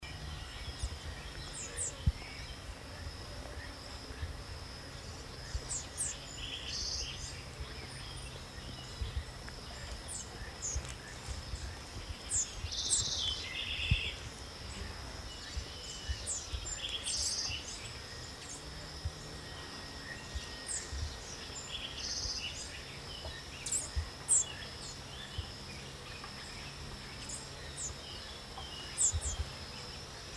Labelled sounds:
Bay-headed Tanager (Tangara gyrola)
- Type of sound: call, calls, last in flight
- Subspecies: toddi
- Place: Magdalena: San Lorenzo ridge, Sierra Nevada de Santa Marta, Colombia
- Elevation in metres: 1620
- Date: 2007-02-24 10:03